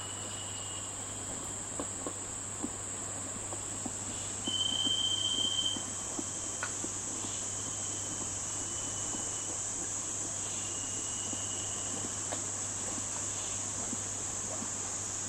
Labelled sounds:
Southern Cassowary (Casuarius casuarius)
- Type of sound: alarm call